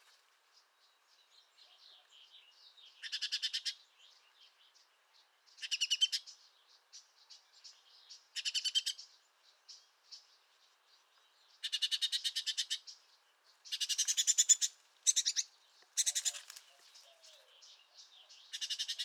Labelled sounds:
Bullock's Oriole (Icterus bullockii)
- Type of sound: begging call